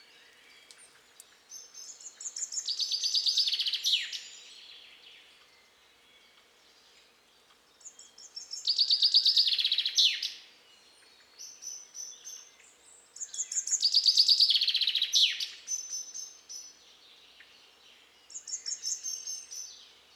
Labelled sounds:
Common Chaffinch (Fringilla coelebs)
- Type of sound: song